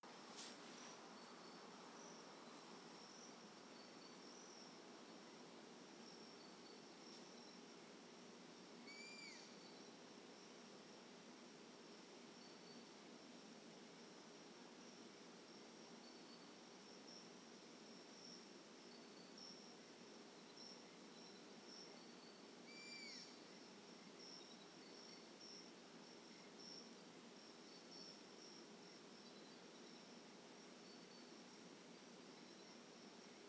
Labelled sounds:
Striped Owl (Asio clamator)
- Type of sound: song
- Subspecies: clamator
- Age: adult
- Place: Residencias Ducal, boulevard Raul Leoni, urbanizacion Caurimare, municipio Baruta, Caracas, Miranda, Venezuela
- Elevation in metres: 900
- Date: 2020-02-24 02:23